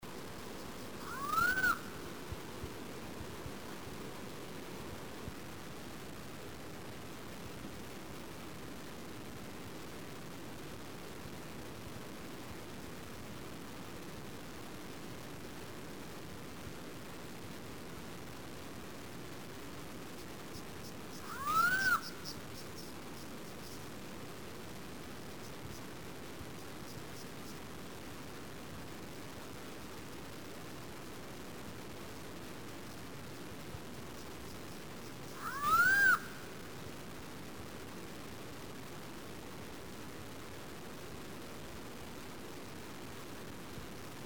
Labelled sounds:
Andean Potoo (Nyctibius maculosus)
- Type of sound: call, song
- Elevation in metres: 2100
- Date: 1990-09-02